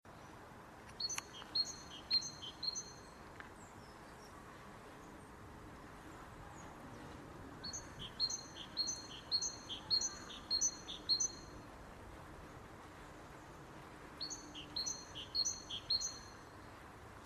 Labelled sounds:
Great Tit (Parus major)
- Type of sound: song
- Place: Neuenheimer Feld, Rhein-Neckar-Kreis (near Heidelberg), Karlsruhe, Baden-Württemberg, Germany
- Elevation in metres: 110
- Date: 2018-12-23 11:53